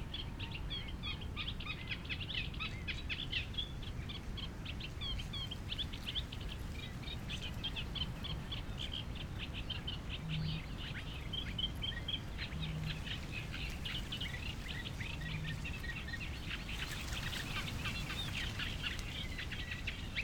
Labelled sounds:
Eurasian Reed Warbler (Acrocephalus scirpaceus)
- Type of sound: song